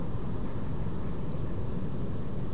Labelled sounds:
Meadow Pipit (Anthus pratensis)
- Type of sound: flight call, nocturnal flight call
- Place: Great Britain (near Hunmanby), North Yorkshire, England, United Kingdom
- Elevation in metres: 60
- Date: 2021-04-14 03:34